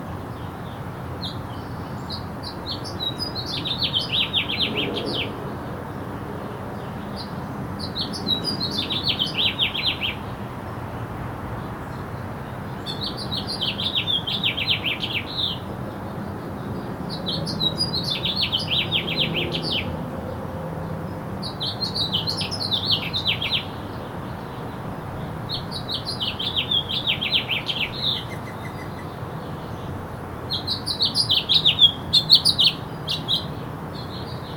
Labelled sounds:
House Finch (Haemorhous mexicanus)
- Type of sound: song
- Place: Los Angeles, Los Angeles County, California, United States
- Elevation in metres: 190
- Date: 2022-05-16 05:30